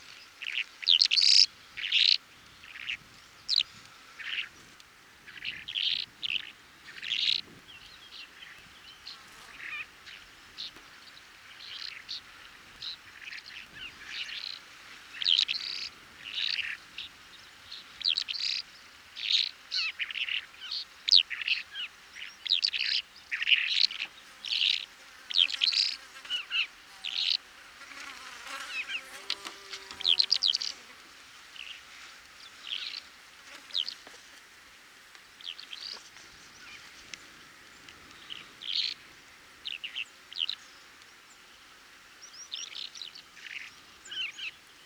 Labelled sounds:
Calandra Lark (Melanocorypha calandra)
- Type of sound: flight call
- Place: Arrondissement de Bastia (near Rogliano), Haute-Corse, Corsica, France
- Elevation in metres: 10
- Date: 2023-05-06 09:00